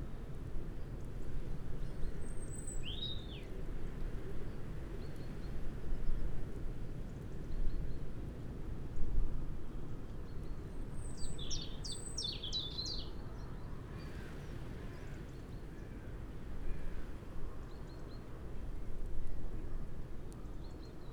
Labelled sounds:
Common Chiffchaff (Phylloscopus collybita)
- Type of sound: song